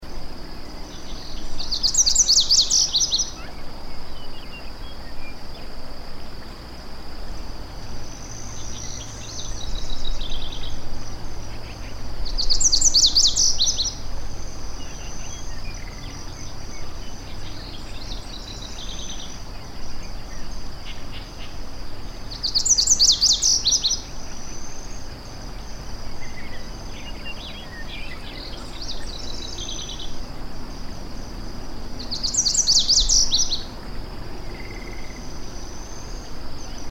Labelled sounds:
Lazuli Bunting (Passerina amoena)
- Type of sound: song
- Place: Spring Brook Trail, Boulder County, Colorado, United States
- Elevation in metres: 1800
- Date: 2014-06-12 06:56
- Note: Natural song by bird singing from mid-sized shrubs and small trees along main trail. Signal amplified several dB